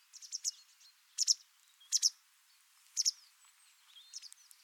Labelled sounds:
White Wagtail (Motacilla alba)
- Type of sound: call, flight call
- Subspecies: yarrellii
- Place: Ireland, Clare, County Clare
- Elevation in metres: 170
- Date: 2020-03-13 09:30